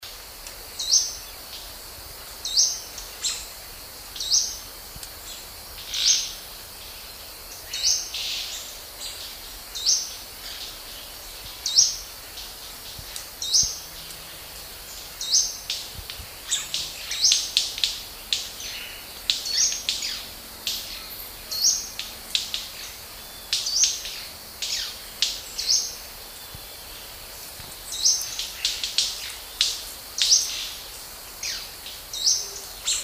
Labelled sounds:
Plain Xenops (Xenops minutus)
- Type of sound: call
- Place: Brazil Reserva Ecológica de Guapiaçu, RJ, Brazil
- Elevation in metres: 50
- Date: 2008-08-27 07:20